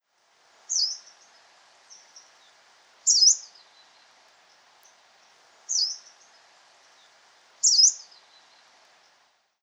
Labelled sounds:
Yellow-browed Warbler (Phylloscopus inornatus)
- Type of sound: call
- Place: Holmögadd, Västerbottens län, Sweden
- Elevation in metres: 0
- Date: 2022-09-25 09:00